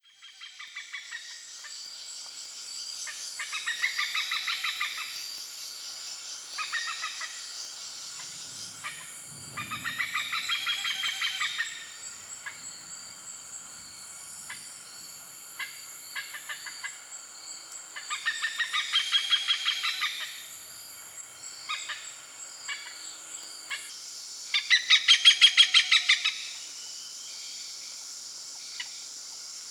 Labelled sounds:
Oriental Pied Hornbill (Anthracoceros albirostris)
- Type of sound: call
- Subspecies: albirostris
- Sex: male
- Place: Taman Negara National Park, Malaysia
- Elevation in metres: 90
- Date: 1988-02-26 18:30
- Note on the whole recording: probably duetting male (and female?)